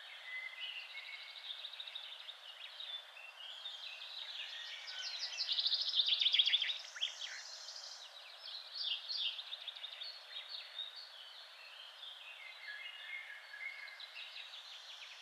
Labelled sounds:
Common Chaffinch (Fringilla coelebs)
- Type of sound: song